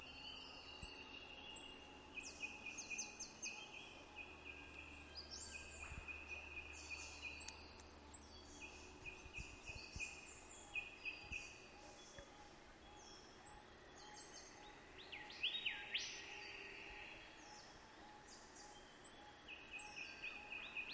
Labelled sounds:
Spotted Quail-thrush (Cinclosoma punctatum)
- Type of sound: Contact Call
- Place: Moggill State Forest, Australia
- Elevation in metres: 200
- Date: 2011-08-04
- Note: Contact calls recorded after group of three birds was flushed and were trying to regroup